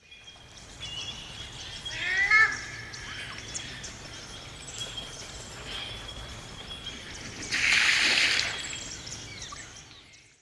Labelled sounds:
Maned Duck (Chenonetta jubata)
- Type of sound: flight call
- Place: Genowlan Rd, Glen Alice, New South Wales, Australia
- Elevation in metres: 320
- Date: 2013-12-27 10:00